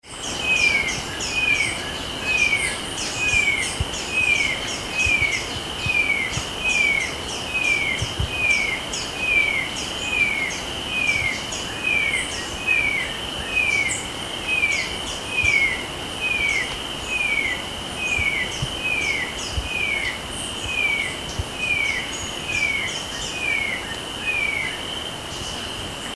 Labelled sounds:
Slaty-capped Shrike-Vireo (Vireolanius leucotis)
- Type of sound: song
- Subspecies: leucotis
- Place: Zamora-Chinchipe: 'Cabañas Yankuam' 2 km S Las Orchideas, Nangaritza Valley, Ecuador
- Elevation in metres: 970
- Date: 2007-04-07 09:05